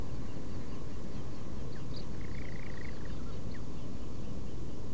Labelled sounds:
Common Shelduck (Tadorna tadorna)
- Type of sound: nocturnal flight call
- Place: Great Britain (near Hunmanby), North Yorkshire, England, United Kingdom
- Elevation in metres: 60
- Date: 2022-04-02 22:01